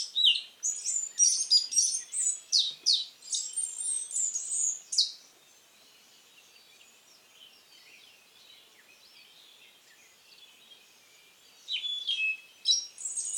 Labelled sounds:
Andean Slaty Thrush (Turdus nigriceps)
- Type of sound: call